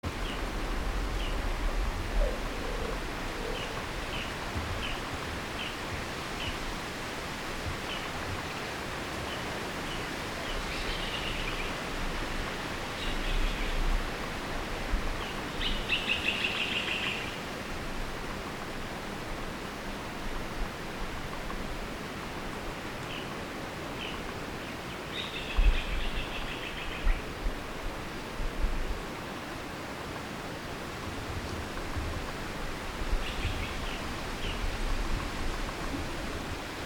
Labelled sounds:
Broad-billed Tody (Todus subulatus)
- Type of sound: call
- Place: Puerto Plata, Dominican Republic
- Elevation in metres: 60
- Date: 2015-01-24 13:30